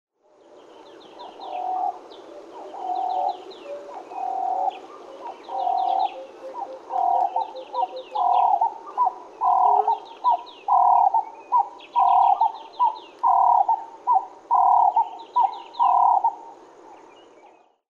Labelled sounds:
Ring-necked Dove (Streptopelia capicola)
- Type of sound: song
- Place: Jellis' Farm (Lazy J Ranch), Lusaka, Zambia
- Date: 2016-09-24 09:00